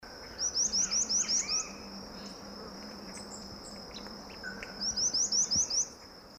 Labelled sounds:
Creamy-bellied Gnatcatcher (Polioptila lactea)
- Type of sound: song
- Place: Río Jejui-mi, RN Bosque Mbaracayú, Canindeyú, Paraguay
- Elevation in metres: 160
- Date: 1996-08-22 9:30
- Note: Same recording as: XC17071 (coordinates mistaken). The coordinates of this new upload are correct. Bosques bajos del río Jejui-mi